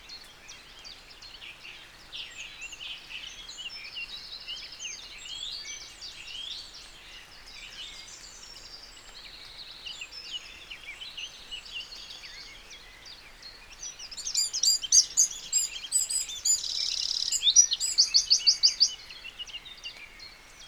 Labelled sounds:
Eurasian Wren (Troglodytes troglodytes)